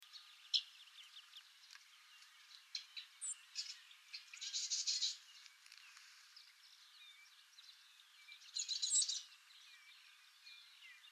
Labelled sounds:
Common Yellowthroat (Geothlypis trichas)
- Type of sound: call, song
- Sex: male
- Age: adult
- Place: San Bernardino National Wildlife Refuge, Cochise County, Arizona, United States
- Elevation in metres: 1100
- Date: 2020-03-07 07:24
- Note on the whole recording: apparent migrant, calling and singing; extensive white forehead mask band, more pale in upper belly than typical of chryseola, doesn't sound like I think chryseola does (or at least local ones), and seems early for chryseola; I did not have a bird at these ponds this winter